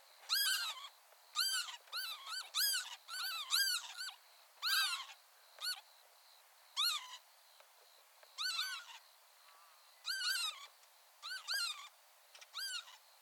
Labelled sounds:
Northern Lapwing (Vanellus vanellus)
- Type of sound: alarm call, flight call
- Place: Arrondissement de Rochefort (near Saint-Just-Luzac), Charente-Maritime, Nouvelle-Aquitaine, France
- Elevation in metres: 10
- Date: 2022-06-04 16:00
- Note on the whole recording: 5 or 6 birds fly long in a circle above me shouting